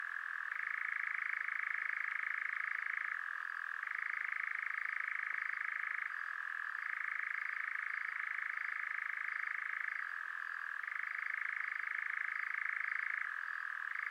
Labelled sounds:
European Nightjar (Caprimulgus europaeus)
- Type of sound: song
- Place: Sobibór Forest, Włodawa, włodawski, lubelskie, Poland
- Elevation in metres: 170
- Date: 2021-05-23 21:50